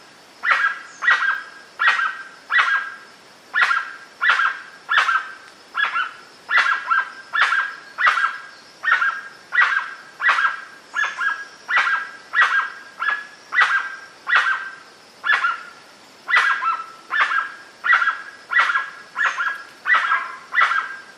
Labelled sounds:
Dusky-legged Guan (Penelope obscura)
- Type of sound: call
- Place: Erechim, Rio Grande do Sul, Brazil
- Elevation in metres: 700
- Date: 2013-02-16 17:00